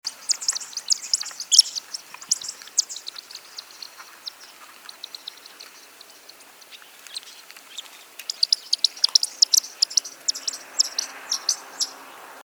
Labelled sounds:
Pied Kingfisher (Ceryle rudis)
- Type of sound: call
- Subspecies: rudis
- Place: Lake Beseka, Oromia, Ethiopia
- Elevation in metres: 950
- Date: 2015-12-12